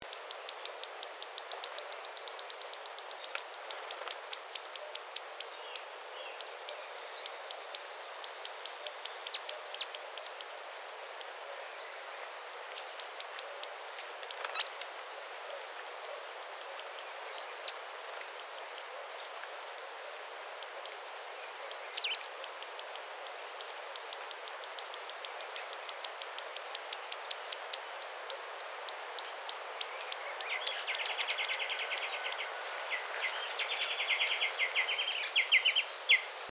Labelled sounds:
Red-faced Spinetail (Cranioleuca erythrops)
- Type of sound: call?
- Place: El 18, Valle del Cauca, Colombia
- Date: 2008-07-17 11:50